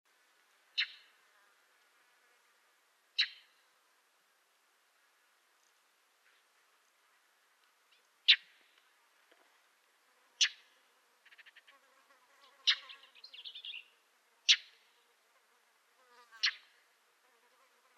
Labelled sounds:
Northern Mockingbird (Mimus polyglottos)
- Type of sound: call
- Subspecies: polyglottos
- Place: Perilla Mountains along Geronimo Trail, Cochise County, Arizona, United States
- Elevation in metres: 1200
- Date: 2015-05-10 14:06
- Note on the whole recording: call used while strafing a Greater Roadrunner on the ground; interval shortened at 0:53